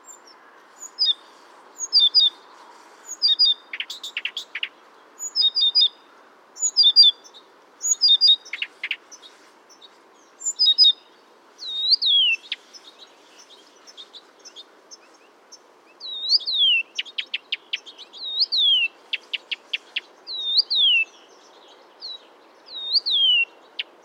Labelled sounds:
Blyth's Reed Warbler (Acrocephalus dumetorum)